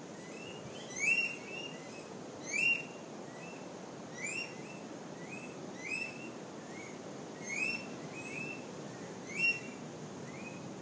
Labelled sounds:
Samoan Starling (Aplonis atrifusca)
- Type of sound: call